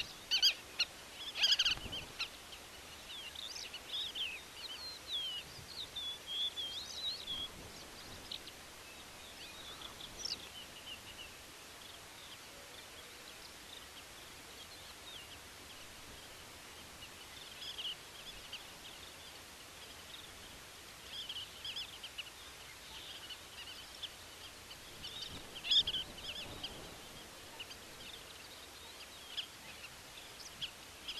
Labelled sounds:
Collared Pratincole (Glareola pratincola)